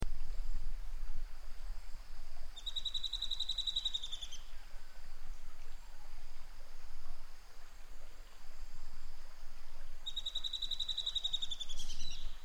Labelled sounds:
Spot-winged Antbird (Myrmelastes leucostigma)
- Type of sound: call, song
- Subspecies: subplumbeus
- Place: Yachana forest reserve, 17km SE Loreto, Napo Province, Ecuador
- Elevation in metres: 475
- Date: 2009-08-02 10:42
- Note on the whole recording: natural vocalization male song and female call